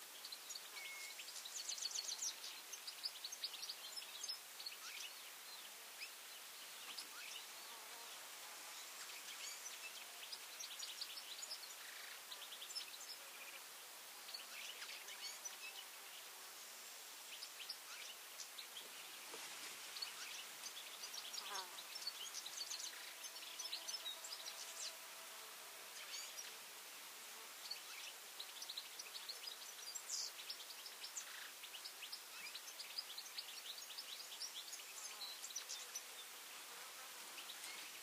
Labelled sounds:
European Goldfinch (Carduelis carduelis)